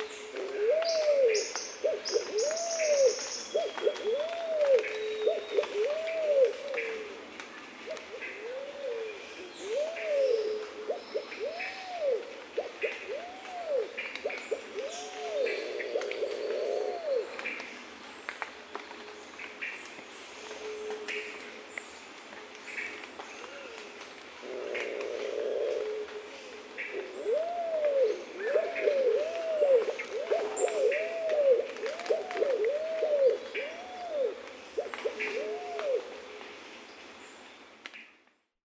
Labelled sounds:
Pale-vented Pigeon (Patagioenas cayennensis)